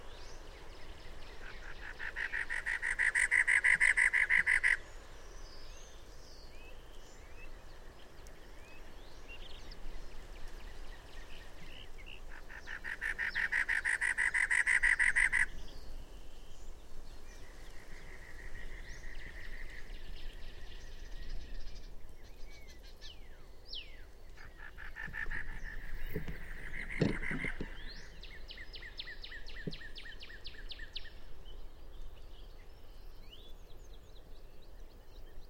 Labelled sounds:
Cactus Wren (Campylorhynchus brunneicapillus)
- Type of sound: call, song
- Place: General Bravo, Nuevo León, Mexico
- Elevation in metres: 260
- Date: 2017-05-11 11:30